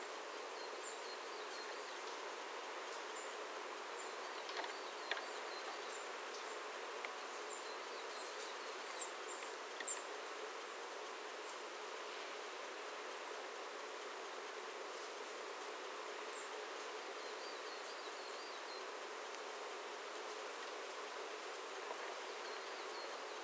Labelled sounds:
Great Tit (Parus major)
- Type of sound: song
- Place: Baikal Ringing Station, Tankhoy, Irkutsk, Russian Federation
- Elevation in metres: 440
- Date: 2018-05-19 17:08